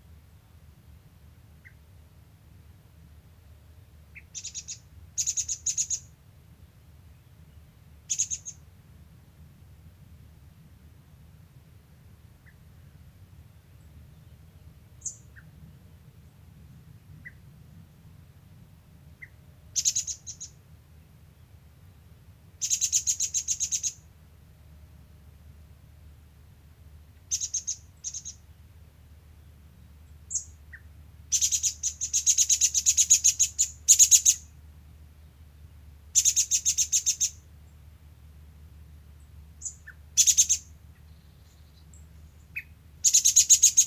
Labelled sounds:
Song Thrush (Turdus philomelos)
- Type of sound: alarm call